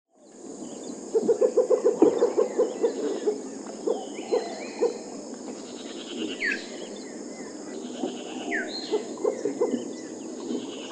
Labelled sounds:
White-crowned Hornbill (Berenicornis comatus)
- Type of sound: call
- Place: Lower Kinabatangan River, Sabah, Borneo, Malaysia
- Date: 2017-02-13 07:00